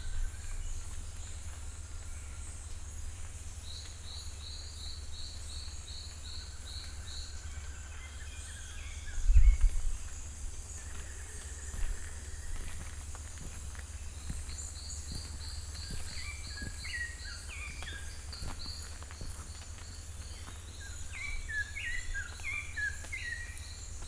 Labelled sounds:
Red-throated Ant Tanager (Habia fuscicauda)
- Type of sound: song